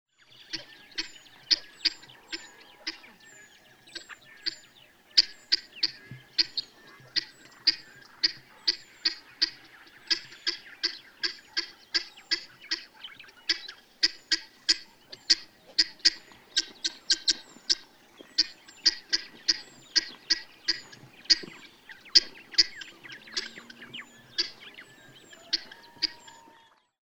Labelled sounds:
Helmeted Guineafowl (Numida meleagris)
- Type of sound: call
- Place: Bushberg Guestfarm, Namibia
- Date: 2016-11-13 7:30